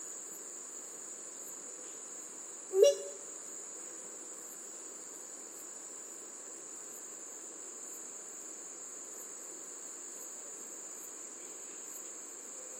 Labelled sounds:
Obi Paradise-crow (Lycocorax obiensis)
- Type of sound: call
- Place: Obi, South Halmahera Regency, North Maluku, Indonesia
- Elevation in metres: 40
- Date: 2017-07-17 09:30